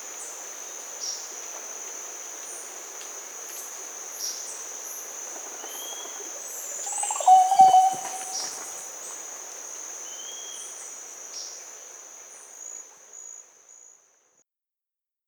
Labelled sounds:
Green Oropendola (Psarocolius viridis)
- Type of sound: song